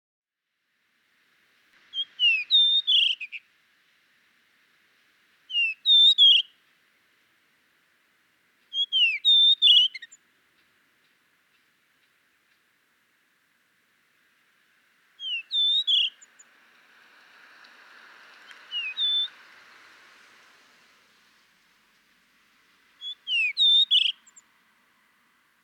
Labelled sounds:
Blue Rock Thrush (Monticola solitarius)
- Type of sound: song
- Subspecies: philippensis
- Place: Coastal road, Miyakejima, Japan
- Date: 2015-05-21 14:00